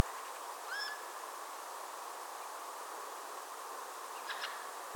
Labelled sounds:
Fieldfare (Turdus pilaris)
- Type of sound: flight call
- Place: Maarn, Utrechtse Heuvelrug, Utrecht, Netherlands
- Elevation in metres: 10
- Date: 2018-01-09 04:00